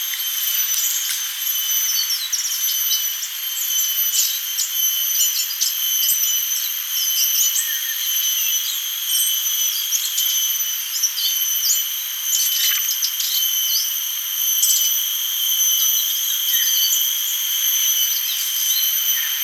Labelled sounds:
Asian Brown Flycatcher (Muscicapa dauurica)
- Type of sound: subsong
- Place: West Coast Park, Singapore
- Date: 2020-03-18 09:56
- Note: Cicadas everywhere